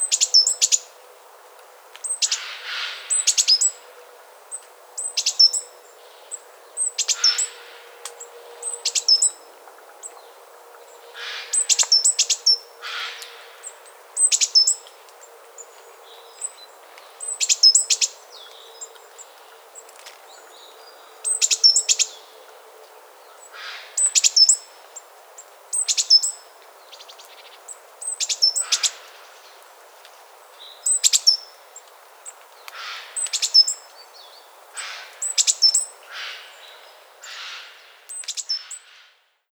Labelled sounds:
Great Tit (Parus major)
- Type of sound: call